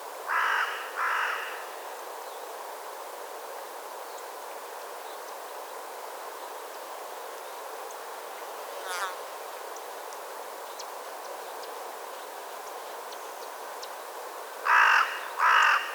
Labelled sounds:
Carrion Crow (Corvus corone)
- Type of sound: call
- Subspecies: orientalis
- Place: Baikal Ringing Station, Tankhoy, Irkutsk, Russian Federation
- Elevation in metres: 440
- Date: 2018-05-28